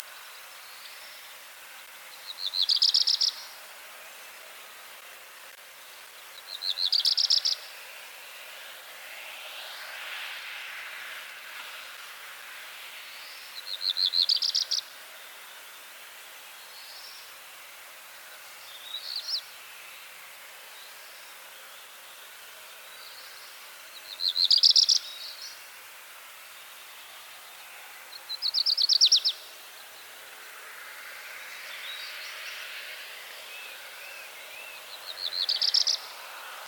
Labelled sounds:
Common Redstart (Phoenicurus phoenicurus)
- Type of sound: aberrant, song
- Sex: male
- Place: Eiken, Industriezone Rütti (near Eiken), Laufenburg, Aargau, Switzerland
- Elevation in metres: 300
- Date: 2019-05-01 10:30